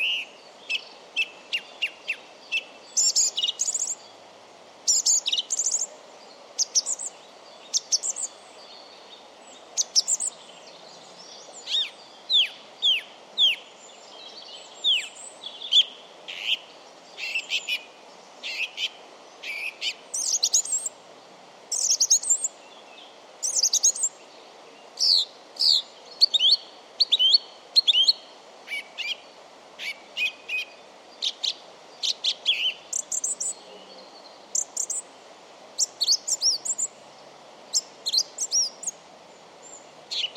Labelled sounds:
Song Thrush (Turdus philomelos)
- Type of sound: song